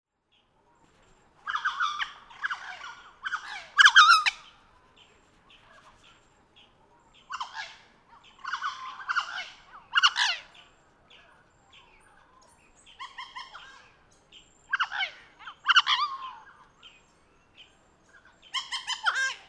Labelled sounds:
White-necked Crow (Corvus leucognaphalus)
- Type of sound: call
- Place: Rabo de Gato, Independencia, Dominican Republic
- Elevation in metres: 400
- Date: 2016-02-13 17:00
- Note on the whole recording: Calls from a small flock of birds moving high through tall but disturbed semi-humid forest